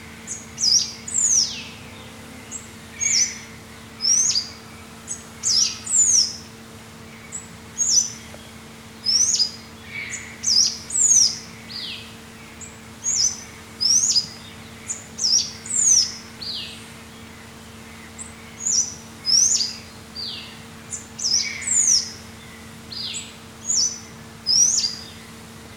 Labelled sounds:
White-naped Brushfinch (Atlapetes albinucha)
- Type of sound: song